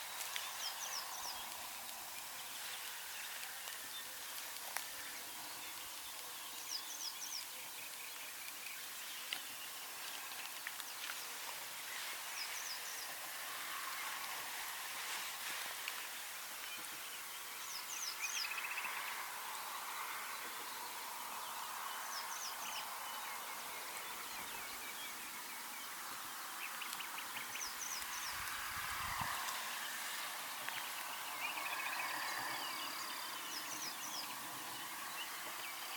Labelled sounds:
Western Yellow Wagtail (Motacilla flava)
- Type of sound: song
- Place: Porto Tolle, Provincia di Rovigo, Veneto, Italy
- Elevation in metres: 0
- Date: 2019-05-24 6:50
- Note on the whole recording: habitat: farmland ( alfalfa and barley fields)